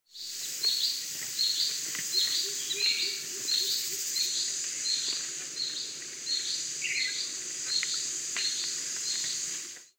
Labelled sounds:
Violet Cuckoo (Chrysococcyx xanthorhynchus)
- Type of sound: song
- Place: Mount Harriet NP, South Andaman County, Andaman and Nicobar Islands, India
- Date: 2017-04-23 9:30